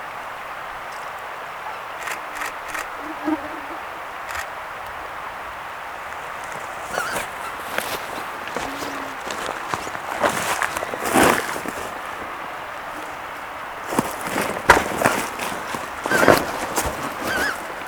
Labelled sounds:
Lesser White-fronted Goose (Anser erythropus)